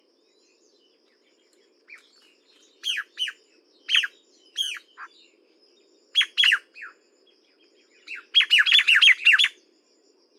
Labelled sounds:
Masked Laughingthrush (Pterorhinus perspicillatus)
- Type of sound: call
- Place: Long Valley, New Territories, Hong Kong, China
- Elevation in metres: 20
- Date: 2020-09-30 07:30
- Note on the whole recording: Small flock perched together in bush in agricultural area. 8dB NR, 12dB HP 400Hz